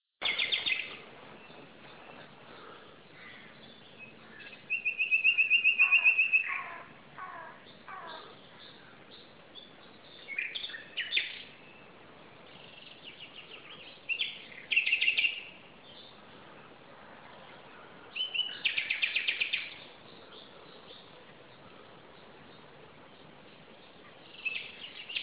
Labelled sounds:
Common Nightingale (Luscinia megarhynchos)
- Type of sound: song
- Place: Gedser, Kroghage, Denmark
- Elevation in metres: 8
- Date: 2017-05-06 06:30
- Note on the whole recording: Recorded with mobil phone - uploaded on behalf of the recordist - Henrik Brænder